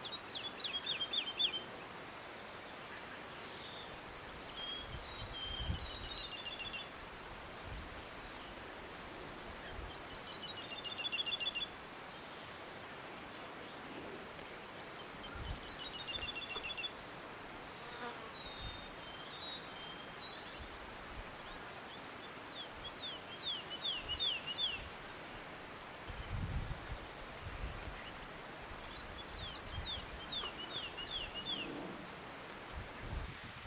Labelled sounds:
Woodlark (Lullula arborea)
- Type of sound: song